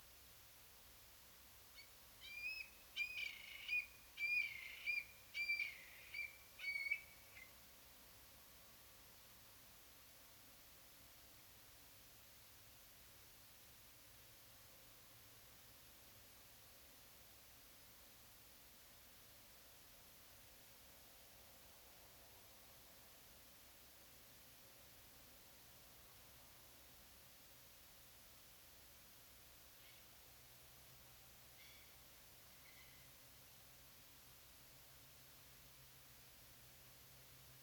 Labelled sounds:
Eurasian Stone-curlew (Burhinus oedicnemus)
- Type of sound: nocturnal flight call
- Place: Premià de Mar, Spain
- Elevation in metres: 0
- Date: 2020-04-24 01:30